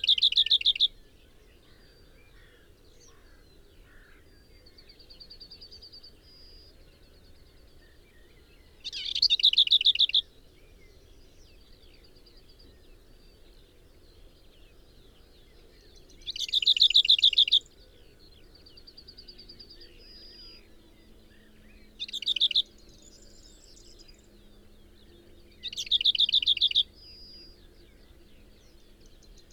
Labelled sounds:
Lesser Whitethroat (Curruca curruca)
- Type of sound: song